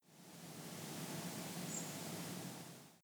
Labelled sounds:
European Robin (Erithacus rubecula)
- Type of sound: flight call
- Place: Cordes-sur-Ciel, Tarn, Occitanie, France
- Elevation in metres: 280
- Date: 2019-10-08 00:21
- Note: NFC. High-pass filtered (1000Hz, 6dB)